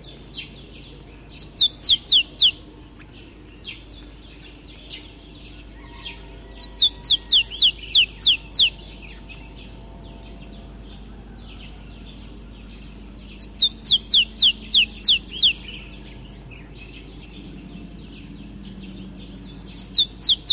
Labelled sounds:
Splendid Sunbird (Cinnyris coccinigastrus)
- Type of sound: song